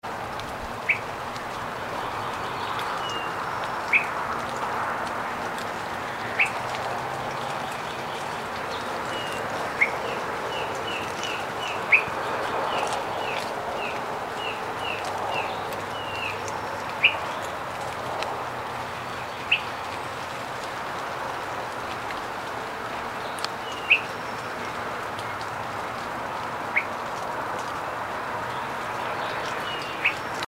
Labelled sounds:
Swainson's Thrush (Catharus ustulatus)
- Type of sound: call
- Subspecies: appalachiensis
- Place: Sharp's Ridge Memorial Park, Knoxville, Tennessee, United States
- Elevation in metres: 400
- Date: 2012-05-13